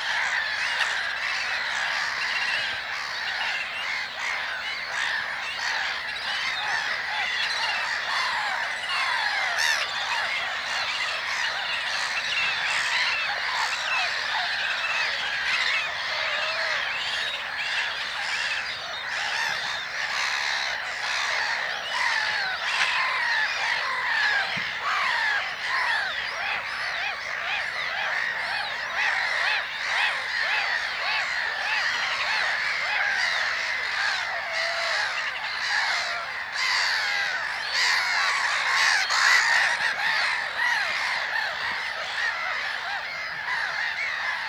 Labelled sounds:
Black-headed Gull (Chroicocephalus ridibundus)
- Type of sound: call